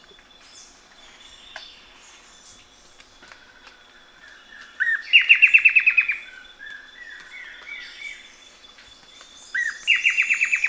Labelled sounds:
Blackish Antbird (Cercomacroides nigrescens)
- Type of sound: song